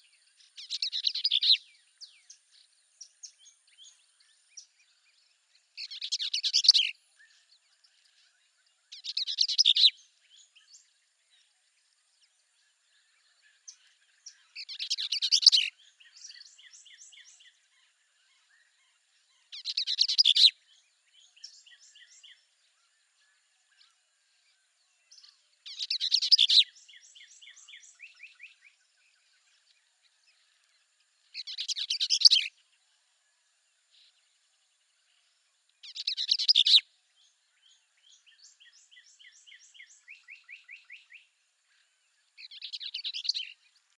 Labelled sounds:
Bell's Vireo (Vireo bellii)
- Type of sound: song